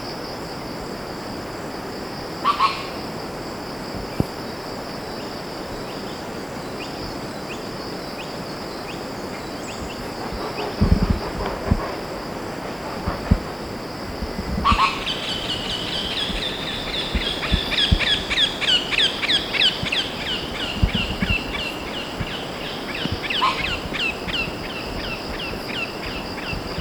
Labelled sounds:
Halmahera Paradise-crow (Lycocorax pyrrhopterus)
- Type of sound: call